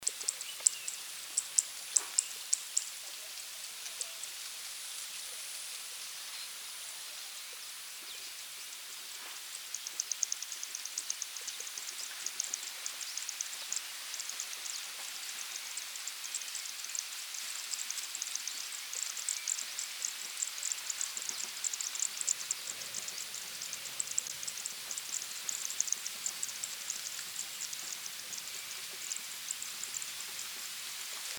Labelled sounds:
Zitting Cisticola (Cisticola juncidis)
- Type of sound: song
- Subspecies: malaya
- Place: Bawolato, Nias Regency, North Sumatra, Indonesia
- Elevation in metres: 10
- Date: 2019-08-29 11:15